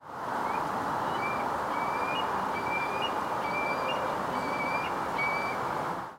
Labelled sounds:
Eurasian Stone-curlew (Burhinus oedicnemus)
- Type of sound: flight call, nocturnal flight call
- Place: Arrondissement Halle-Vilvoorde (near Linkebeek), Vlaams-Brabant, Vlaams Gewest, Belgium
- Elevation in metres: 40
- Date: 2023-04-11 01:00